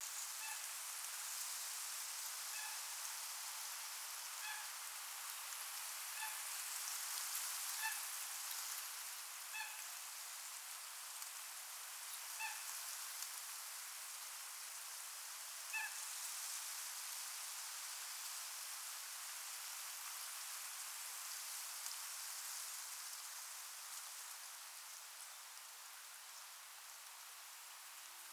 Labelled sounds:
Eurasian Coot (Fulica atra)
- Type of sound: nocturnal flight call
- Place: Arrondissement Mechelen (near Bornem), Antwerpen, Vlaams Gewest, Belgium
- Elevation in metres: 10
- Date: 2023-04-16 23:30